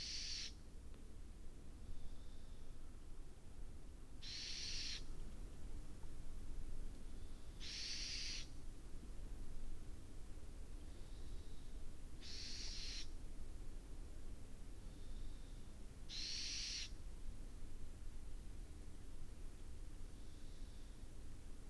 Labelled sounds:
Little Owl (Athene noctua)
- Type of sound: call
- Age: juvenile
- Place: Ryedale District (near Helperthorpe), North Yorkshire, England, United Kingdom
- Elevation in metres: 70
- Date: 2017-07-17 22:28
- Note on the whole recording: Little owl calls ... two fledglings ... not filtered ... parabolic ... background noise